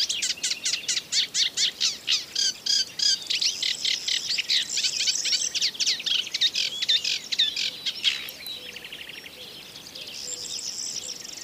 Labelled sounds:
Eurasian Reed Warbler (Acrocephalus scirpaceus)